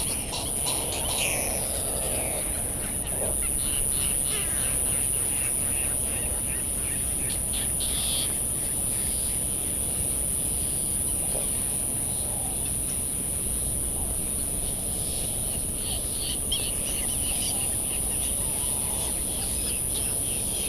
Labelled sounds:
Bonin Petrel (Pterodroma hypoleuca)